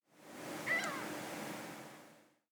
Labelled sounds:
Mediterranean Gull (Ichthyaetus melanocephalus)
- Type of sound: nocturnal flight call
- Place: Cordes-sur-Ciel, Tarn, Occitanie, France
- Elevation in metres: 280
- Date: 2022-03-31 04:50
- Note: High-pass filtered. d100 + mono clippy em172